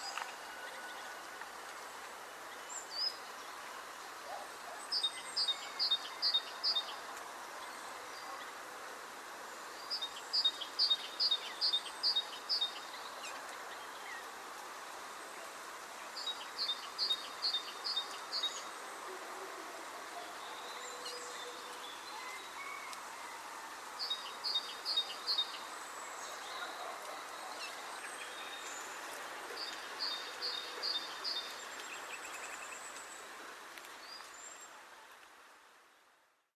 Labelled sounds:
Great Tit (Parus major)
- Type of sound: song